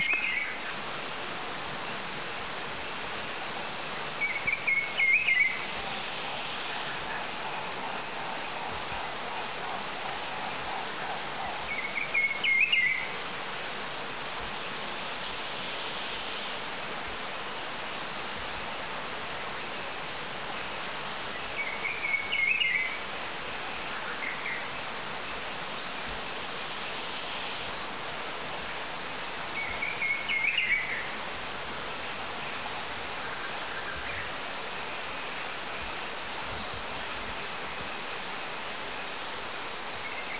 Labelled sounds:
Dapple-throat (Arcanator orostruthus)
- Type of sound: song
- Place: Lulalo-camp_Nyumbanitu, Tanzania
- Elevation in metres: 1400
- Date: 2002-12-26